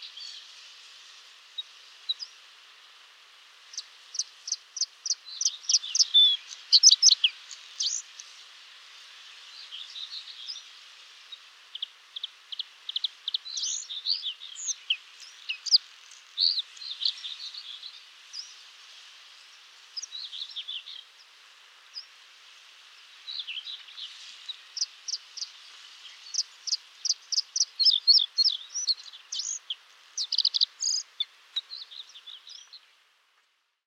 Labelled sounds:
Bluethroat (Luscinia svecica)
- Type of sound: song